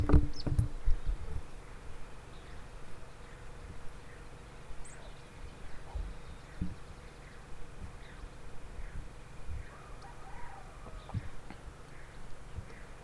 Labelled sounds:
Tawny-breasted Tinamou (Nothocercus julius)
- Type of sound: song
- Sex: male
- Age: adult
- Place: Reserva Guaquira, Vereda Pueblo Nuevo, Ubaque, Cundinamarca, Colombia
- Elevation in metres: 2800
- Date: 2020-01-06 06:30
- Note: Male heard in forest edge, but for me from forest interior due to the distance (> 65 meters). I assumed that was a male. Previously has been detected with camera traps (Patricia Bejarano personal coms)